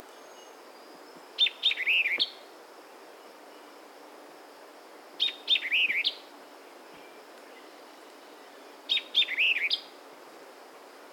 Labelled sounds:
White-eyed Vireo (Vireo griseus)
- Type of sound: song
- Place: Manomet Bird Observatory, Manomet, Plymouth County, Massachusetts, United States
- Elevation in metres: 20
- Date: 2010-05-27